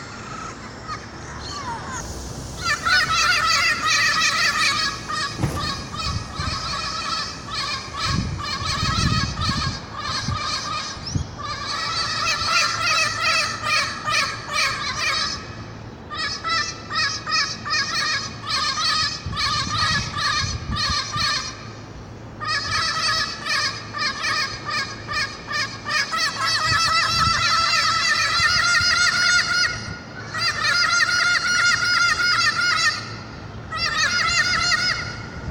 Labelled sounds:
Yellow-crowned Amazon (Amazona ochrocephala)
- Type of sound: song